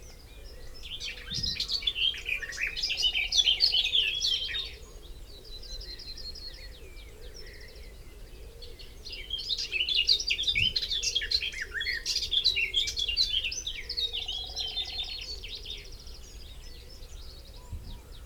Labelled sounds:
Garden Warbler (Sylvia borin)
- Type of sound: song
- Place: Ryedale District (near West Lutton), North Yorkshire, England, United Kingdom
- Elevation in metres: 100
- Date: 2018-05-07 05:28
- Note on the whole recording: Garden warbler song soundscape ... not filtered ... open lavalier mics clipped to branch ... background noise